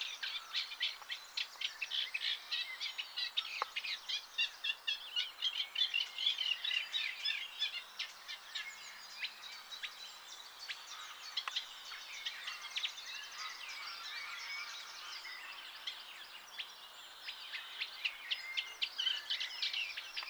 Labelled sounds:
Eurasian Reed Warbler (Acrocephalus scirpaceus)
- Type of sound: song